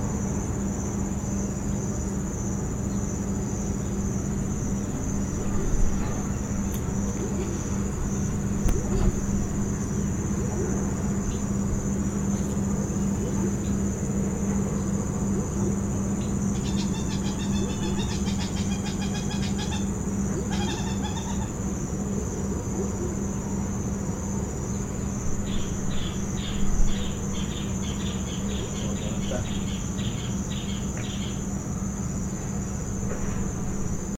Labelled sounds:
Horned Screamer (Anhima cornuta)